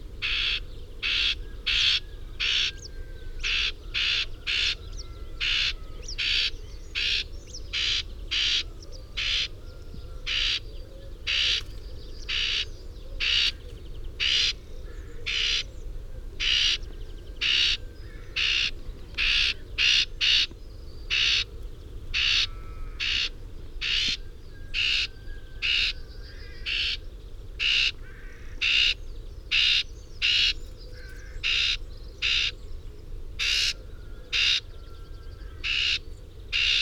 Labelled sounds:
Common Whitethroat (Curruca communis)
- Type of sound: call